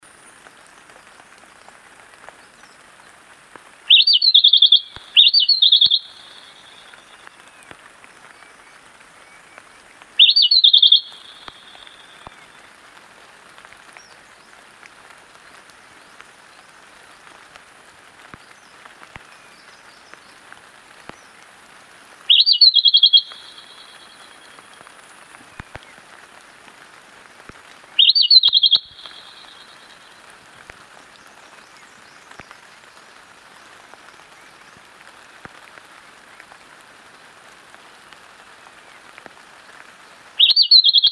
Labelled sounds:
Mishmi Wren-Babbler (Spelaeornis badeigularis)
- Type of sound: song
- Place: Mid Elevation, Mishmi Hills, Arunachal Pradesh, India
- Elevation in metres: 1850
- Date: 2017-05-20 09:30